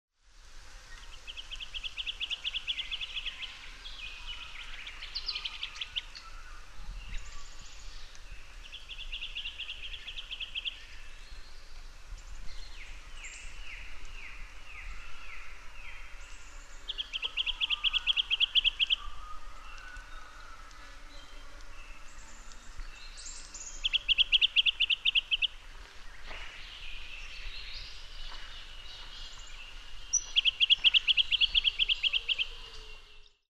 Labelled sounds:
White-winged Triller (Lalage tricolor)
- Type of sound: song
- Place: Bendigo area, Victoria, Australia
- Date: 2023-10-29 07:00